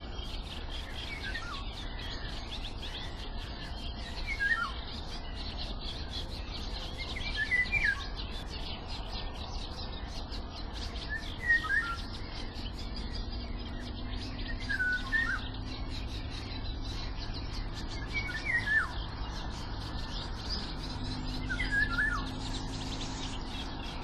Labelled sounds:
Eurasian Golden Oriole (Oriolus oriolus)
- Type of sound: song
- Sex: male
- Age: adult
- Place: Úherce, Plzeň-North District, Plzeň Region, Czech Republic
- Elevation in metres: 320
- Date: 2023-06-25 05:00